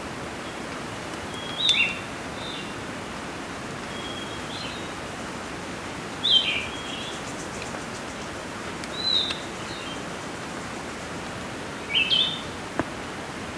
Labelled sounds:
Andean Solitaire (Myadestes ralloides)
- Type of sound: song